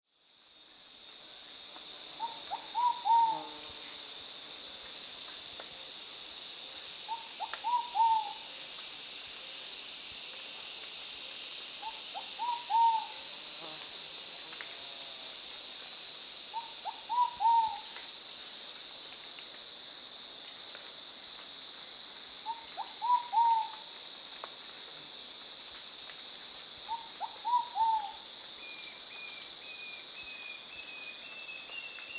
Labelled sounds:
Ruddy Pigeon (Patagioenas subvinacea)
- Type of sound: song
- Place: Régina, crique Couchipouri, French Guiana
- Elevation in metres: 10
- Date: 2010-09-07